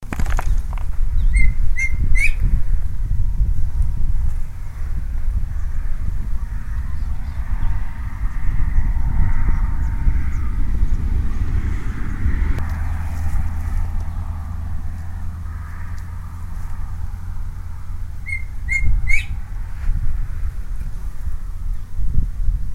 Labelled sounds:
Crested Bobwhite (Colinus cristatus)
- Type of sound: song
- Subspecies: sonnini
- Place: Macapá, Macapá, State of Amapá, Brazil
- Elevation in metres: 20
- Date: 2014-10-12 07:30
- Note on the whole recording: in arborescent cerrado